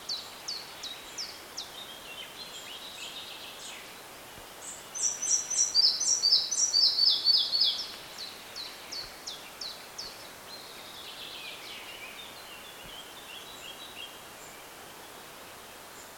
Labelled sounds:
Red-breasted Flycatcher (Ficedula parva)
- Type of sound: song